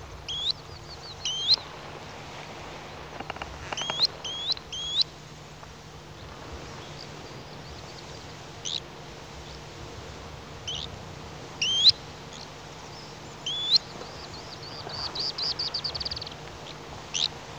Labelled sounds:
Scribble-tailed Canastero (Asthenes maculicauda)